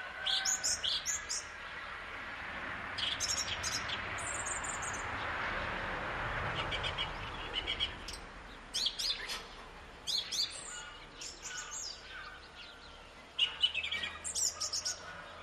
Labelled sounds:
Song Thrush (Turdus philomelos)
- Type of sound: song